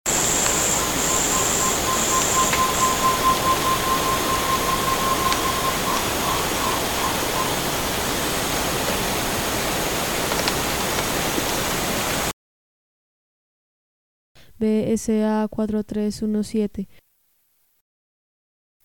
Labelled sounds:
Short-tailed Antthrush (Chamaeza campanisona)
- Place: Vereda La Esmeralda, Alto río Yurayaco, Colombia
- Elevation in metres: 1000
- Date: 2000-01-09